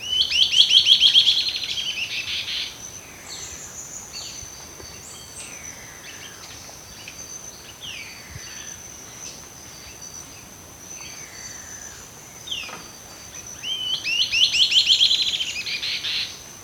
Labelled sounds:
Bicolored Antbird (Gymnopithys bicolor)
- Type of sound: song